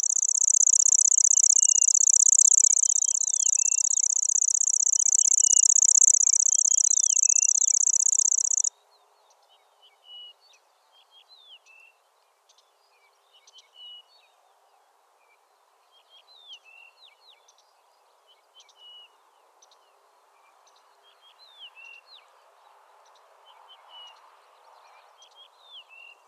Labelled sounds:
Lanceolated Warbler (Locustella lanceolata)
- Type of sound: song